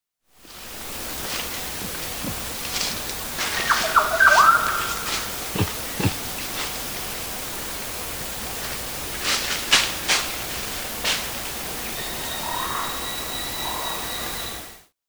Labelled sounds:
Dwarf Cassowary (Casuarius bennetti)
- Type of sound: alarm call
- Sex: male
- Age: adult
- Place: Varirata NP picnic site, Kairuku-Hiri, Central Province, Papua New Guinea
- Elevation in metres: 750
- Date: 1993-09-29 09:20
- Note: Bird grunted at us while feeding and starting to walk away